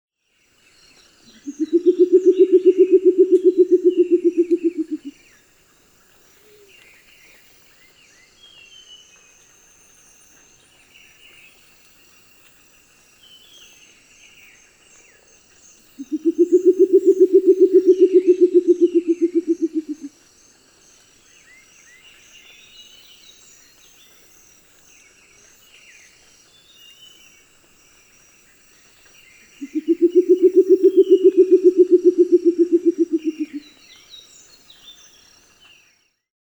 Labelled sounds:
Banggai Fruit Dove (Ptilinopus subgularis)
- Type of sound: song
- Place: Kokolomboi, Peleng - above village, Indonesia
- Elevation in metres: 900
- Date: 2019-12-30 06:20
- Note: Songs from one of the same birds as in XC524337